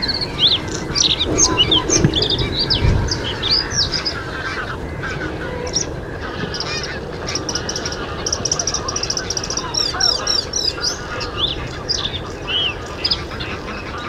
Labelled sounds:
Bluethroat (Luscinia svecica)
- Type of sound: call